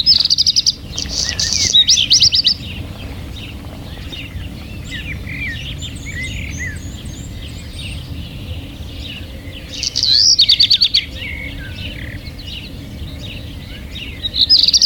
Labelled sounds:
Common Redstart (Phoenicurus phoenicurus)